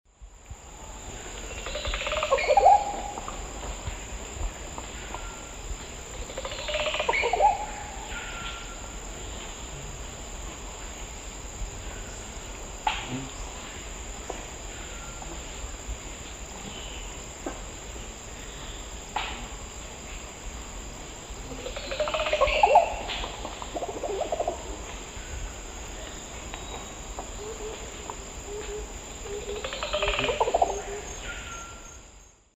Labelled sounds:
Olive Oropendola (Psarocolius bifasciatus)
- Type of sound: song
- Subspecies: yuracares
- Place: Sucumbíos: Río Aguarico between Zancudococha and Lagartococha, Ecuador
- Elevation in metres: 190